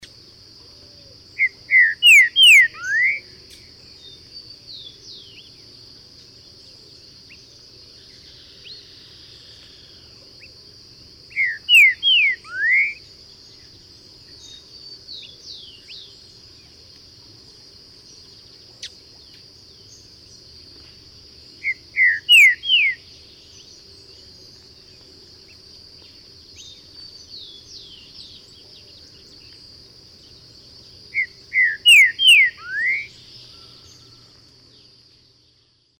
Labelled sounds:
Green-winged Saltator (Saltator similis)
- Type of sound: song
- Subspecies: similis
- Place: Cunha. Sítio Paraitinga, Brazil
- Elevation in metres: 780
- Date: 2006-01-02 06:32
- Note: Farmland, with river and marsh